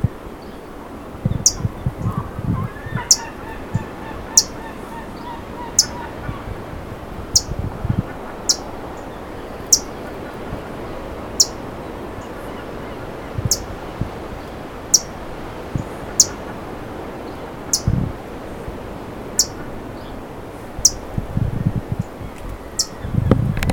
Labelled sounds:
Blackpoll Warbler (Setophaga striata)
- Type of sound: alarm call